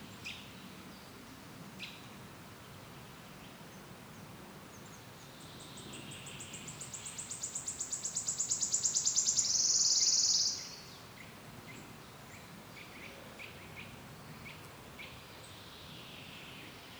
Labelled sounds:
Wood Warbler (Phylloscopus sibilatrix)
- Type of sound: song